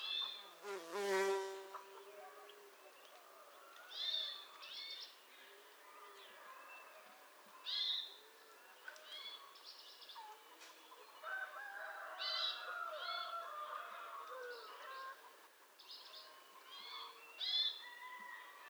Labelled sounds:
Hermit Thrush (Catharus guttatus)
- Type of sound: call